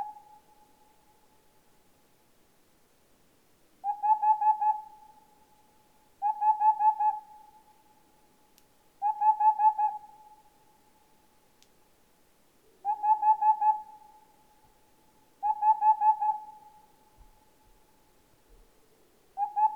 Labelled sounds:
Boreal Owl (Aegolius funereus)
- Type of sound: song